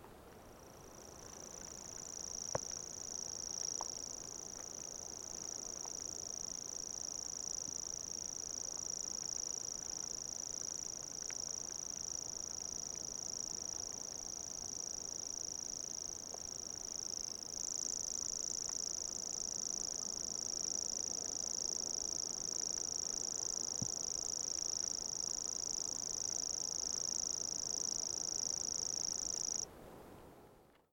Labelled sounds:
Common Grasshopper Warbler (Locustella naevia)
- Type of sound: song